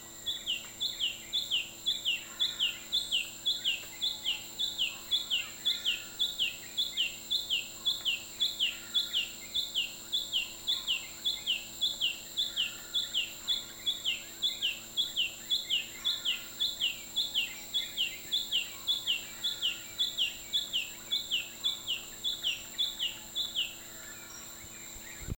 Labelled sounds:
Little Spiderhunter (Arachnothera longirostra)
- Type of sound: song